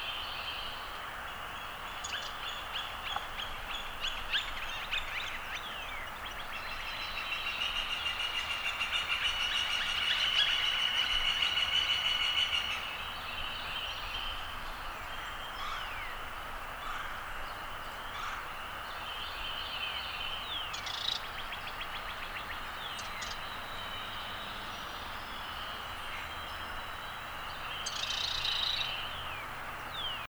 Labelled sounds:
Winter Wren (Troglodytes hiemalis)
- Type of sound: rattle